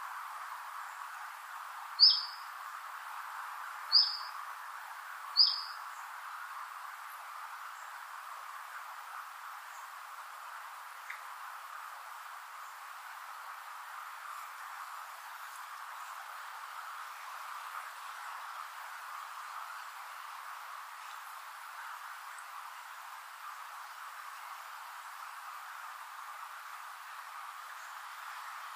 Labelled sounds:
Common Chiffchaff (Phylloscopus collybita)
- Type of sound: call